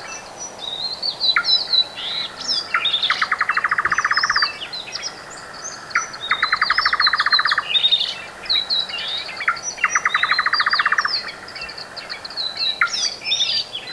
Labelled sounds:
Madagascar Nightjar (Caprimulgus madagascariensis)
- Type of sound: song